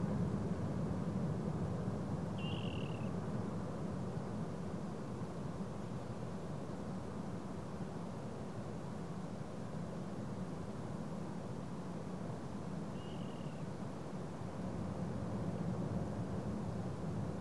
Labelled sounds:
Water Rail (Rallus aquaticus)
- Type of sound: nocturnal flight call
- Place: Barleycove, County Cork, Ireland
- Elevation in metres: 0
- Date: 2022-03-28 02:00